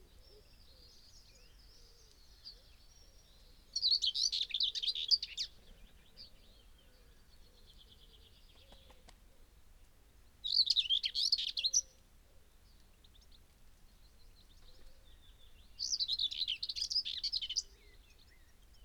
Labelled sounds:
Common Whitethroat (Curruca communis)
- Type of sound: song